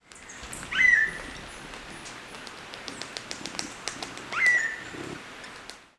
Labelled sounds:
Subtropical Cacique (Cacicus uropygialis)
- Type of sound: call
- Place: Cabañas San Isidro, Cosanga, Napo, Ecuador
- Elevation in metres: 2100
- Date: 2015-02-26 08:30
- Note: Sennheiser ME66 +FEL 3.5 MX + Sony M10